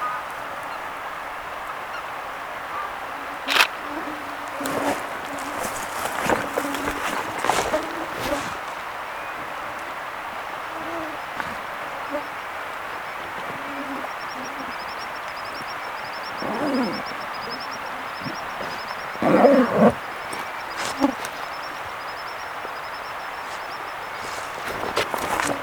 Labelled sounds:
Lesser White-fronted Goose (Anser erythropus)